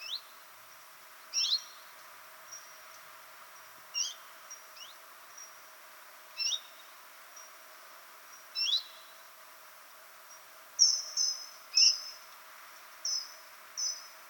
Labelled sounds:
Common Chiffchaff (Phylloscopus collybita)
- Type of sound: call